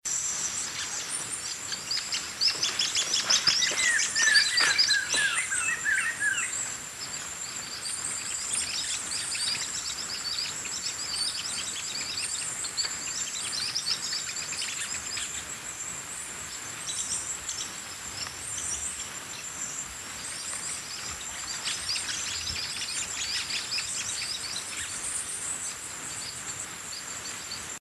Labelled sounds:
Swallow-winged Puffbird (Chelidoptera tenebrosa)
- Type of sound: chorus
- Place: Rio Salobre, Una, Bahia, Brazil
- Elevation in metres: 34
- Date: 2008-06-21 10:20
- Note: DCB 621-4